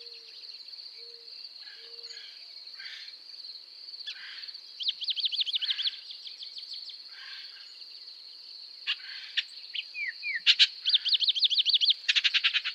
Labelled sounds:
Bullock's Oriole (Icterus bullockii)